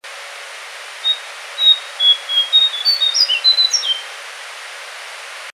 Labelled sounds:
Lesser Shortwing (Brachypteryx leucophris)
- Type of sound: song
- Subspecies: leucophris
- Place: Gunung Halimun National Park, Java, Indonesia
- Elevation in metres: 1000
- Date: 2009-06-04